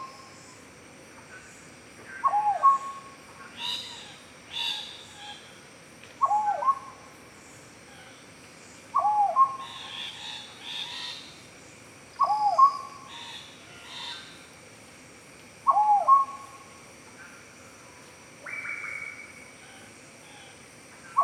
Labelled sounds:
New Guinea Friarbird (Philemon novaeguineae)
- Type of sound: song